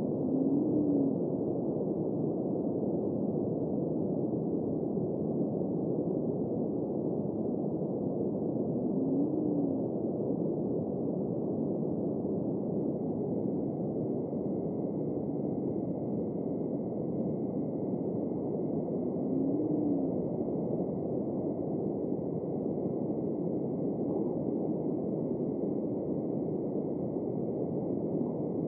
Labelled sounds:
Pacific Imperial Pigeon (Ducula pacifica)
- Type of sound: call